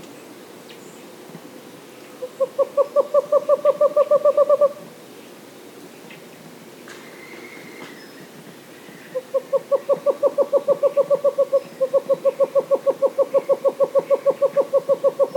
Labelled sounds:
Western Screech Owl (Megascops kennicottii)